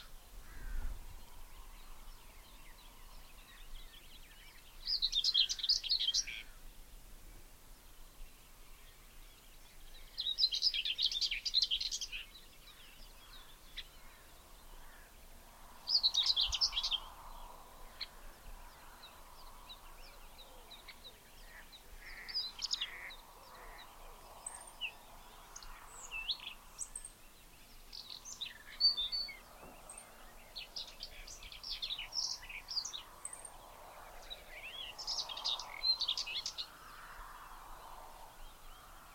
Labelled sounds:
Common Whitethroat (Curruca communis)
- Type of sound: song